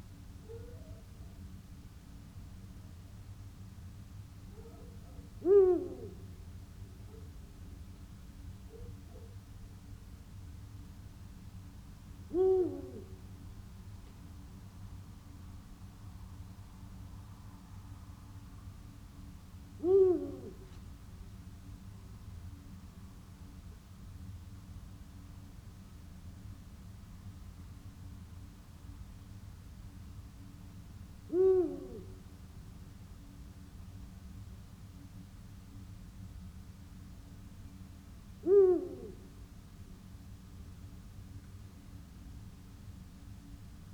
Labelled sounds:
Eurasian Eagle-Owl (Bubo bubo)
- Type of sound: song